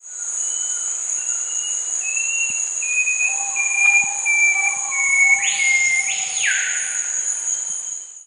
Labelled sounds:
Long-tailed Woodcreeper (Deconychura longicauda)
- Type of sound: song
- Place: Cristalino Lodge, Alta Floresta, Mato Grosso, Brazil
- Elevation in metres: 240
- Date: 2012-03-18 15:30
- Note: Along Cacau-trail